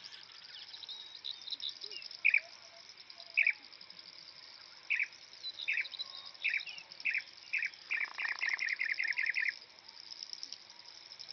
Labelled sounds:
Little Rush Warbler (Bradypterus baboecala)
- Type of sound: song